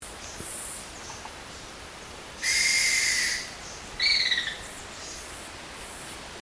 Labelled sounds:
Yellow-throated Woodpecker (Piculus flavigula)
- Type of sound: call
- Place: Reserva Ecológica de Guapi Açu (REGUA), RJ, Brazil
- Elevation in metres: 30
- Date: 2017-11-04 11:00
- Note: About 80ft away in mid-successional Atlantic rain forest